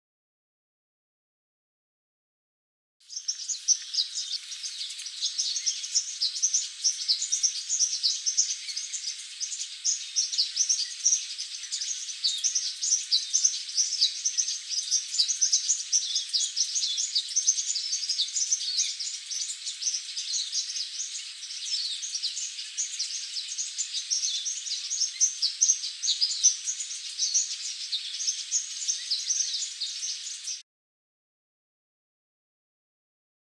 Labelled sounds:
Brown Gerygone (Gerygone mouki)
- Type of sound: flight call, subsong
- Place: Hasties Swamp National Park (near Atherton), Tablelands Regional, Queensland, Australia
- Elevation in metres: 750
- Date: 2022-08-05 13:00
- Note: Birds actively foraging in the canopy, noisy and conspicuous , fast moving and associated with other smaller birds in the canopy in particular the silvereye. Noise reduction : 250hrtz at 12db Normalized at -3.0db Spectral analysis and deleted aggressive low frequency engine noise. Recording gear: Rode NTG Video mic on a 1.5 m extendable boom pole and iPhone 12 pro